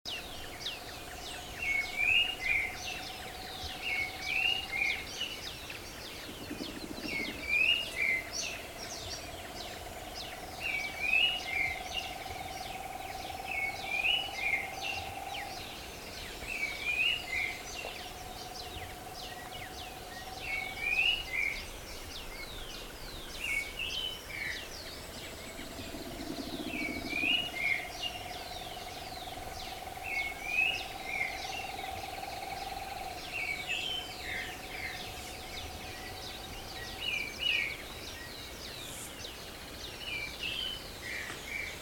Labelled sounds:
Undulated Antpitta (Grallaria squamigera)
- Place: La Cristalina, Colombia
- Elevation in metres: 3100
- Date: 2002-02-22